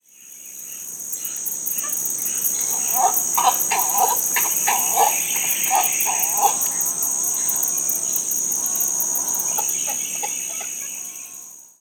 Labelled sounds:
Black-crowned Night Heron (Nycticorax nycticorax)
- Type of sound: call
- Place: Skidaway Island, Chatham County, GA USA, United States
- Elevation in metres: 0
- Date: 2019-08-15 09:00